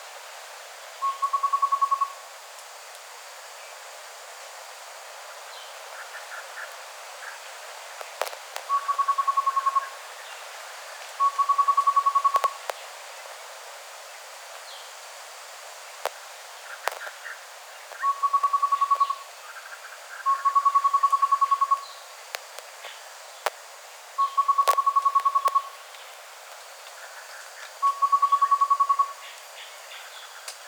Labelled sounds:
Yellow-rumped Tinkerbird (Pogoniulus bilineatus)
- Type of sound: song
- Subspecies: fischeri
- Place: Unguja Ukuu (western part of Jozani NP_rarely visited_includes birds from just outside the forest), Tanzania
- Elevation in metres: 35
- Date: 2021-01-23 08:22